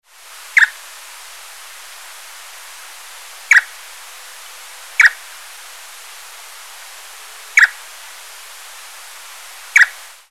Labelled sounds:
Crested Gallito (Rhinocrypta lanceolata)
- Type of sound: song
- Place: PN Lihue Calel, La Pampa, Argentina
- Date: 1994-07-13